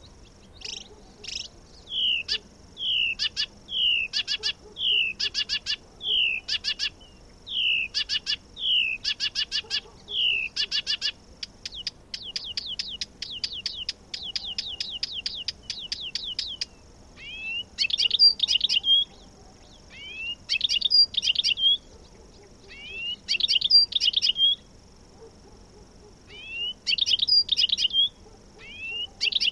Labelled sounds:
Blyth's Reed Warbler (Acrocephalus dumetorum)
- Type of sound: song